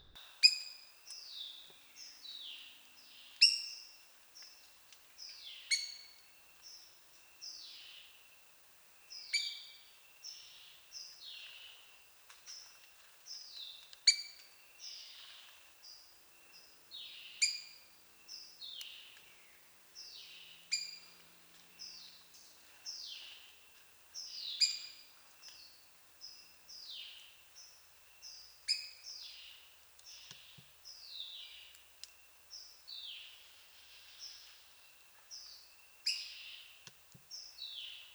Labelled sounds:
Black-headed Grosbeak (Pheucticus melanocephalus)
- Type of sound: call
- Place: San Pablo Etla, San Pablo Etla, Oaxaca, Mexico
- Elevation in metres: 2300
- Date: 2023-07-01 07:00